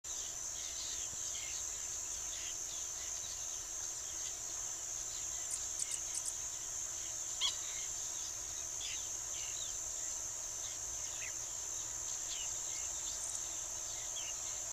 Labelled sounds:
Yellow-crowned Bishop (Euplectes afer)
- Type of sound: call
- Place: brazo del este, sevilla, andalucía, Spain
- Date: 2016-08-07
- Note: El ecosistema consiste en una serie de canales de regadío cubiertos de vegetación acuática que avastecen a los campos de arroz de la marisma sevillana. También hay algunos lugares valdíos o cubiertos de pradera de almajo